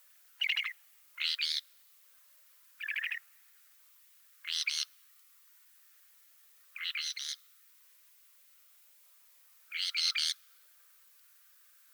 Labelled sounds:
Loggerhead Shrike (Lanius ludovicianus)
- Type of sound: song